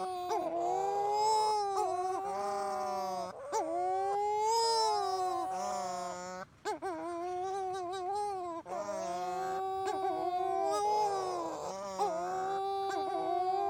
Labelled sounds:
Wedge-tailed Shearwater (Ardenna pacifica)
- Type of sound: call